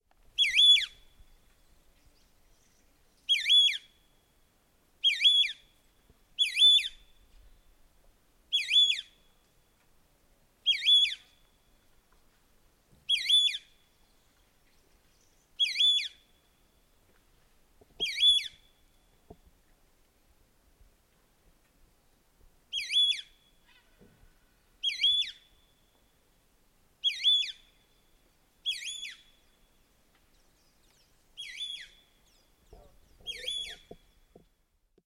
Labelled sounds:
Tristram's Starling (Onychognathus tristramii)
- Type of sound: call, song
- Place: Wadi Darbat, Oman
- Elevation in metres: 400
- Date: 2015-12-03 10:00
- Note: Female on ground with food, pecking at it and calling continually to male on nearby roof. Eventually flew up to join male on roof. Same bird as XC294113